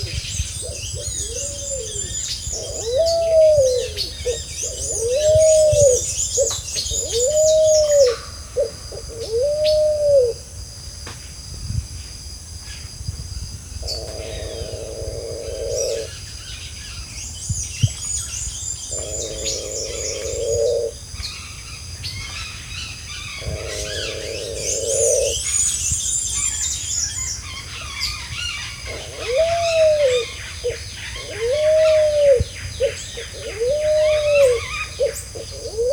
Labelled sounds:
Pale-vented Pigeon (Patagioenas cayennensis)
- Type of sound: call, song
- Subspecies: cayennensis
- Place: Sani Lodge, Sucumbíos, Ecuador
- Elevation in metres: 240
- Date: 2019-06-09 16:00